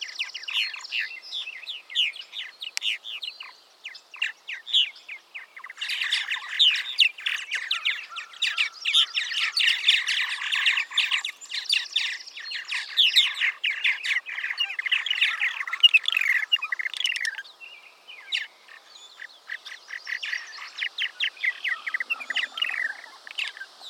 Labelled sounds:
Purple Martin (Progne subis)